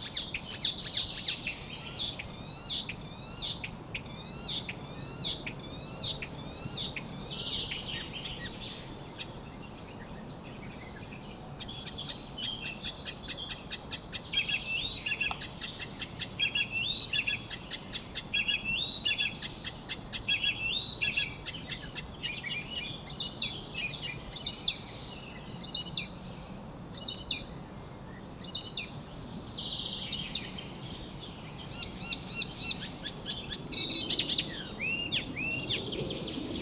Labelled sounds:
Icterine Warbler (Hippolais icterina)
- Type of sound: song